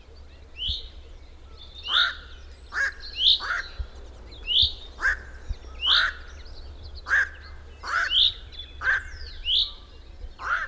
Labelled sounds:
Black-crowned Night Heron (Nycticorax nycticorax)
- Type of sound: call